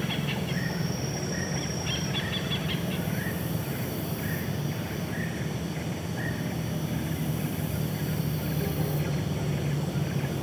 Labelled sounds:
Oriental Pied Hornbill (Anthracoceros albirostris)
- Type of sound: call